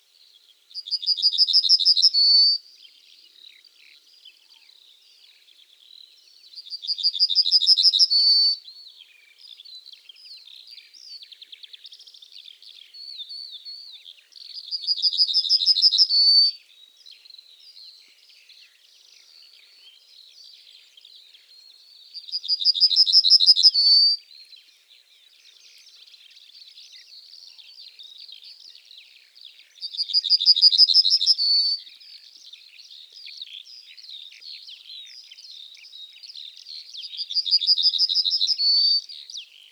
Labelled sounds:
Yellowhammer (Emberiza citrinella)
- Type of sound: song
- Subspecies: citrinella
- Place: Gmina Hańsk (near Wojciechów), włodawski, lubelskie, Poland
- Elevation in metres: 160
- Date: 2019-03-20 09:00